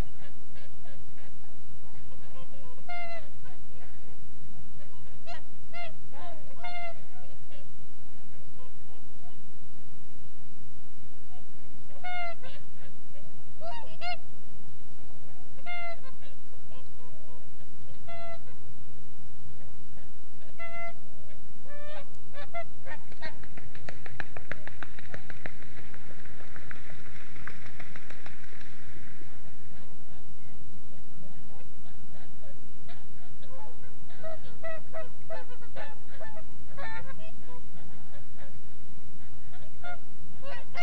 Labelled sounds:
Whooper Swan (Cygnus cygnus)
- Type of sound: nocturnal flight call